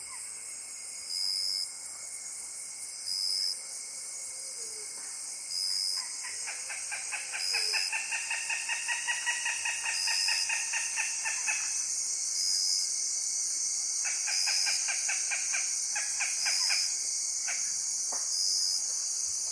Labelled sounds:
Invisible Rail (Habroptila wallacii)
- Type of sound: alarm call